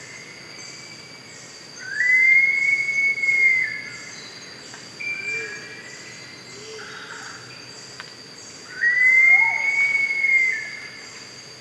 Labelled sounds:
Green-backed Kingfisher (Actenoides monachus)
- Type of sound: song